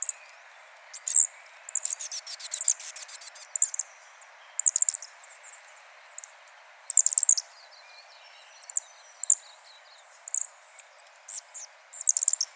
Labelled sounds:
Superb Fairywren (Malurus cyaneus)
- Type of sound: call